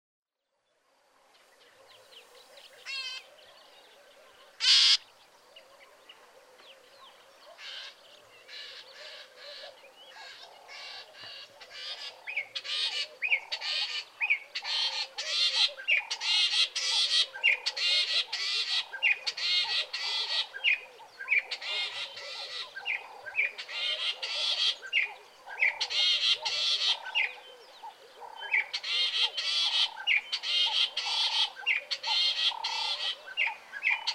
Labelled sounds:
Southern Fiscal (Lanius collaris)
- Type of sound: call, song
- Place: Tangua river bridge south of Calvinia, Northern Cape, South Africa
- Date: 2017-09-19 15:00